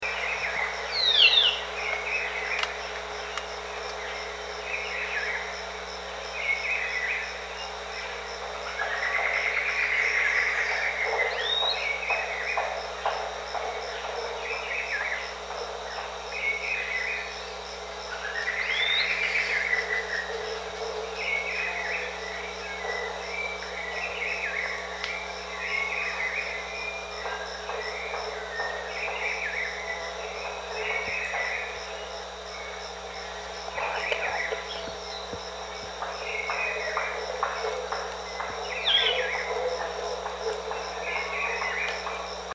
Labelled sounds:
Band-tailed Manakin (Pipra fasciicauda)
- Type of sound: call, song
- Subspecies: scarlatina
- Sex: male
- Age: adult
- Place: Cuiabá, Mato Grosso, Brazil
- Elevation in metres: 750
- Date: 2020-11-11 08:00